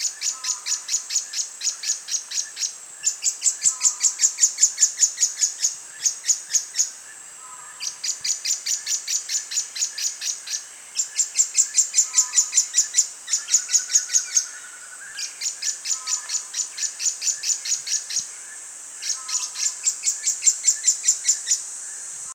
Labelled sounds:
Checker-throated Stipplethroat (Epinecrophylla fulviventris)
- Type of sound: call